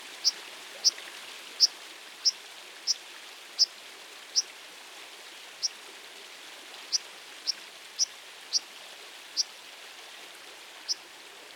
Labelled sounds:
White-throated Dipper (Cinclus cinclus)
- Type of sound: call
- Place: Svanå, Västerås, Sweden
- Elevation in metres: 70
- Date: 2015-11-15 15:28
- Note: Calls from a bird on a rock in the stream